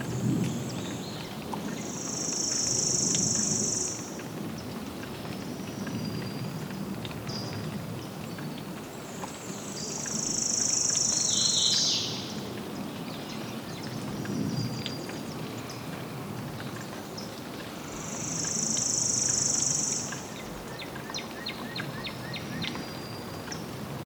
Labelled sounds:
Worm-eating Warbler (Helmitheros vermivorum)
- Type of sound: song